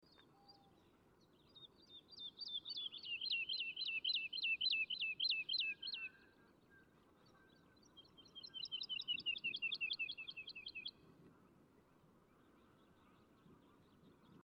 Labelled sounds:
Woodlark (Lullula arborea)
- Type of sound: song
- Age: adult
- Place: Hjälstaviken, Enköping Municipality, Uppsala län, Sweden
- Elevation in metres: 0
- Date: 2022-03-24 09:30